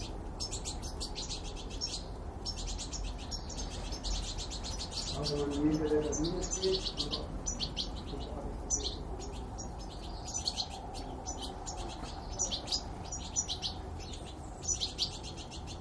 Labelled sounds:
European Goldfinch (Carduelis carduelis)